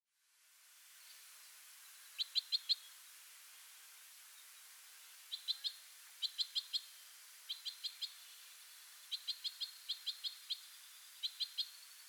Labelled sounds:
Two-barred Crossbill (Loxia leucoptera)
- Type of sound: call
- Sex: male
- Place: Parc national des Grands-Jardins, Charlevoix, Québec, Canada
- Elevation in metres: 700
- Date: 2014-07-13 05:56
- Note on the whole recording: One adult male calling from different perches with a female nearby. Habitat: mature coniferous forest